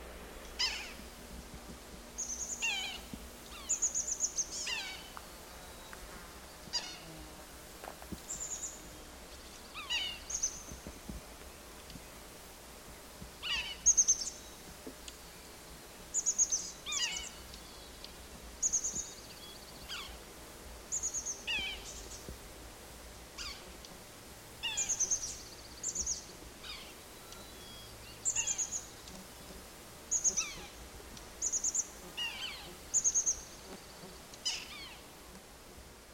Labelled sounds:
Red-breasted Sapsucker (Sphyrapicus ruber)
- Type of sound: call
- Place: West Vancouver, Metro Vancouver, British Columbia, Canada
- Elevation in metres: 950
- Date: 1992-06-25 08:30